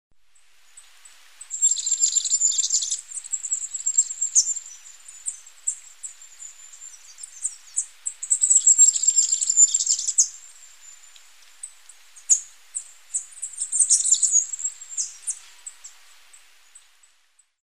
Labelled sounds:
Masked Flowerpiercer (Diglossa cyanea)
- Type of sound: call, song
- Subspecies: cyanea
- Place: Pichincha: Quito-Nono road, Ecuador
- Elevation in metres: 3000